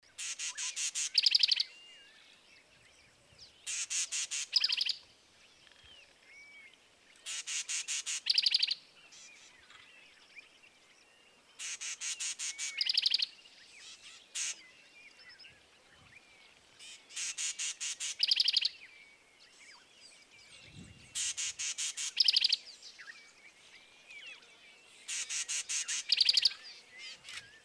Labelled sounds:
Rattling Cisticola (Cisticola chiniana)
- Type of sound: song
- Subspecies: simplex
- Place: Murchison Falls National Park, Acholl District, Uganda
- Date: 2010-06-20